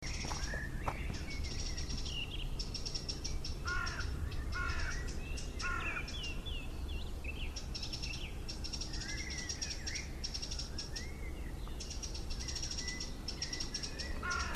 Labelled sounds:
Eurasian Wren (Troglodytes troglodytes)
- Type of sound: call
- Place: Königstuhl Heidelberg, Germany
- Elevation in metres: 350
- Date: 2017-04-27 10:45